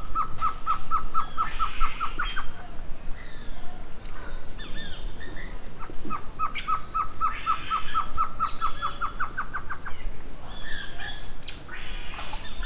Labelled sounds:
Great Antshrike (Taraba major)
- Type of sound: song